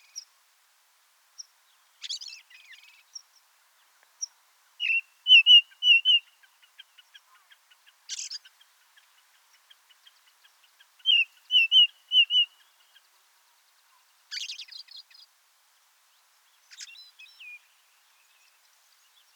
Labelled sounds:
Ring Ouzel (Turdus torquatus)
- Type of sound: song